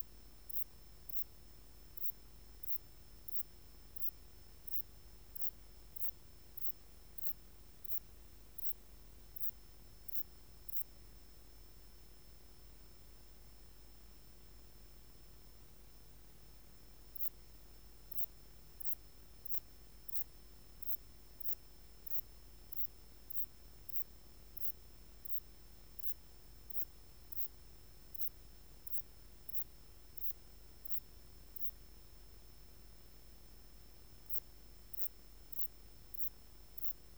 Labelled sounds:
Alpine Saddle-backed Bush-cricket (Ephippiger terrestris)
- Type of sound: calling song